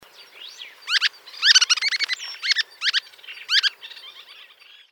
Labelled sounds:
Suiriri Flycatcher (Suiriri suiriri)
- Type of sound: Half song
- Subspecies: suiriri
- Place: Barra do Quaraí, Brazil
- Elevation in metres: 50
- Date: 2004-08-27 09:28
- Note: Fazenda Santo Angelo. Espinilho parkland